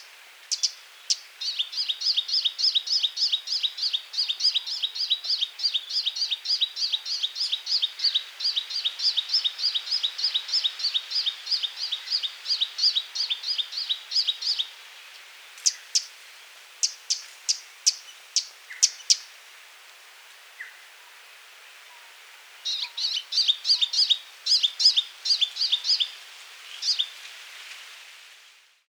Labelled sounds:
White-bellied Sunbird (Cinnyris talatala)
- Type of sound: song